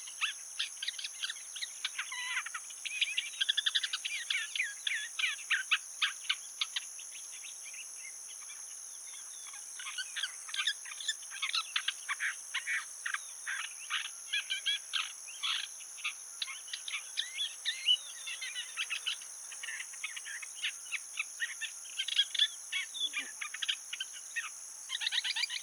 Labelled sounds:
Thick-billed Warbler (Arundinax aedon)
- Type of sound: song